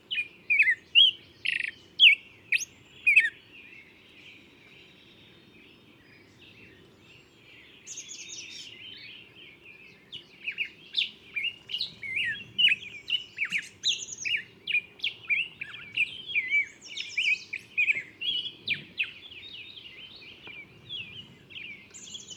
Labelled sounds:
Black-headed Grosbeak (Pheucticus melanocephalus)
- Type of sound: song
- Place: Widgeon Creek, British Columbia, Canada
- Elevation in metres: 10
- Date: 2019-06-24 13:00